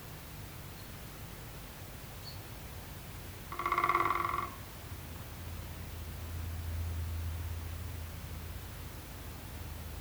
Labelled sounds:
Great Spotted Woodpecker (Dendrocopos major)
- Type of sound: drumming